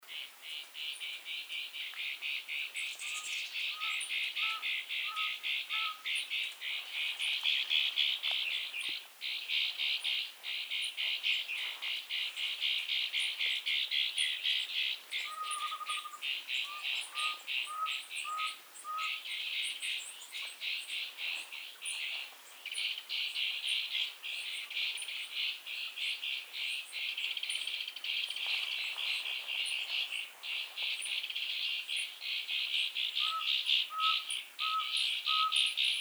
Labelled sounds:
Yungas Pygmy Owl (Glaucidium bolivianum)
- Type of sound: song
- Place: Bosque protector Pagaibamba, Chotas, Cajamarca, Peru
- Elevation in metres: 3200
- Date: 2007-08-08 07:30
- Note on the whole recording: Scolding birds surrounding a grayish morph owl that was brought in with playback (to cut from Abra Patricia, San Martin). Owl perched about 7-12m up on outer branches of trees. Small birds here did not respond very strongly to playback of G. jardinii. Evidence that the population of Glaucidium "jardinii" here are of the bolivianum voice type, even on the west side of the Rio Maranon